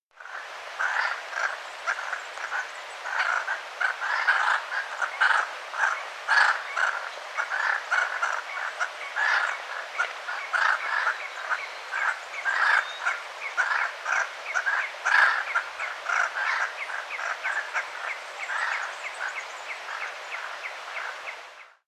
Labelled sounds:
Blue-banded Toucanet (Aulacorhynchus coeruleicinctis)
- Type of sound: song
- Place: Villa Rica-Oxapampa road, Pasco, Peru
- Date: 2008-08-03 08:15
- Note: ID certainty 100%. (Archiv. tape 536 side A track 123 seq. A)